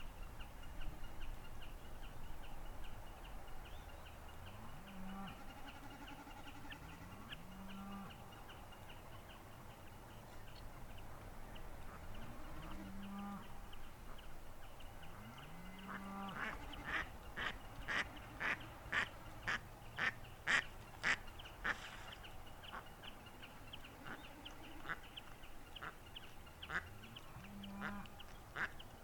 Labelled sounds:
Mallard (Anas platyrhynchos)